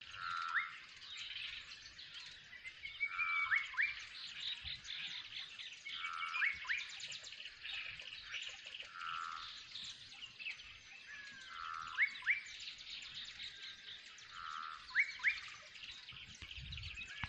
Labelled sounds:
Slate-colored Boubou (Laniarius funebris)
- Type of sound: duet
- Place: Mandegee farm, oloitoktok, Kenya
- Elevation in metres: 1500
- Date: 2020-10-09 07:18
- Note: heard in thickets